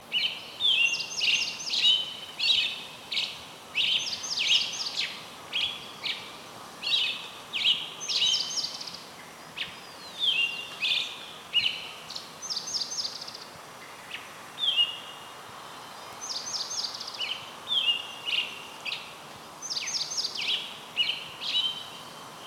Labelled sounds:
Rufous-collared Thrush (Turdus rufitorques)
- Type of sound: song
- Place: Ocosingo road, Chiapas, Mexico
- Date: 2003-04-13 06:15
- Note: ID certainty 70%. (Archiv. tape 166 side A track 41 seq. A)